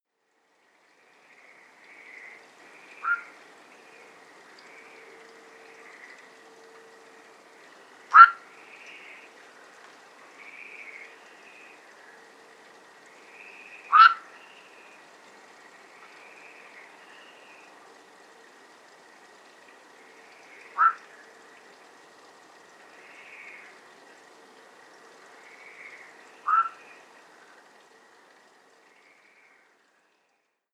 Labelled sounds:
Black-crowned Night Heron (Nycticorax nycticorax)
- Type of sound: flight call
- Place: Arnhem, Arnhem, Gelderland, Netherlands
- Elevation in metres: 10
- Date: 2018-05-14 01:32